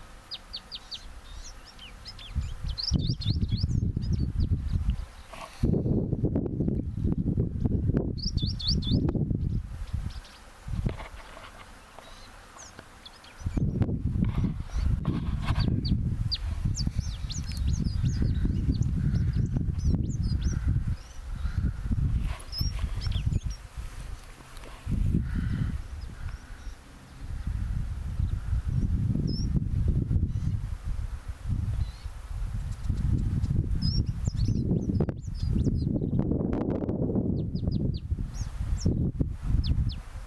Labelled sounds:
Malachite Sunbird (Nectarinia famosa)
- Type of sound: call